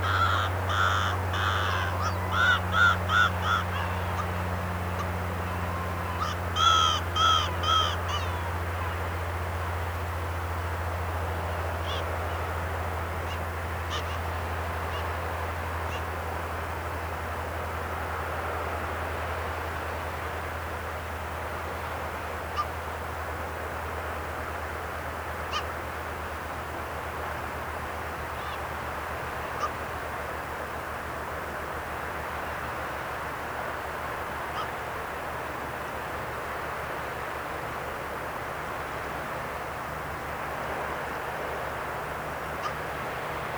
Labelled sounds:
Slender-billed Gull (Chroicocephalus genei)